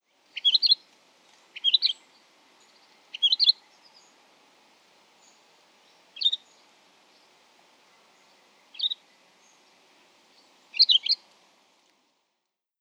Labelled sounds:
Woodlark (Lullula arborea)
- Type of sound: call
- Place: Kåddis, Umeå, Västerbottens län, Sweden
- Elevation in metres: 60
- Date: 2022-08-05 09:00
- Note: Intervals between vocalizations shortened